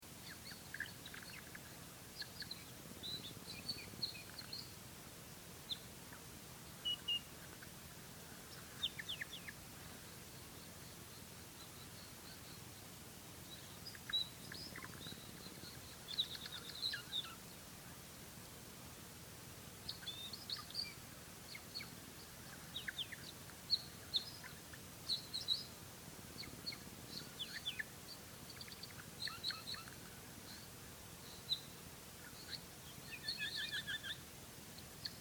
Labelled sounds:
White-fronted Honeyeater (Purnella albifrons)
- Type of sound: call
- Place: Western Hamersley Range, WA, Australia
- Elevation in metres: 380
- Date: 2012-05-10 8:24
- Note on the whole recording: Bird giving various calls